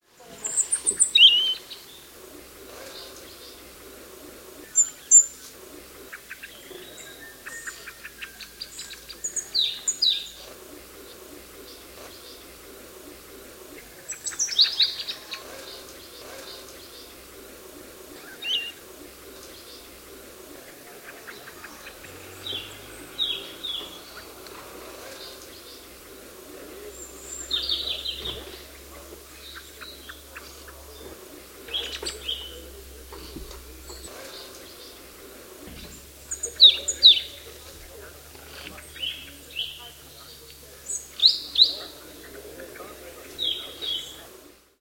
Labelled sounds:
European Robin (Erithacus rubecula)
- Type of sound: song
- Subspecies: superbus
- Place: Erjos, Tenerife, Canarias, Spain
- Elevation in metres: 1000
- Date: 2010-12-14 07:00